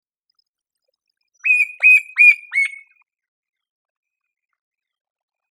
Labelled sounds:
Cream-colored Woodpecker (Celeus flavus)
- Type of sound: song
- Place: Floresta Ombrófila de Transição, Mata da Água Fria, Guaraí, Tocantins, Brazil
- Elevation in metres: 280
- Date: 2014-03-16 06:30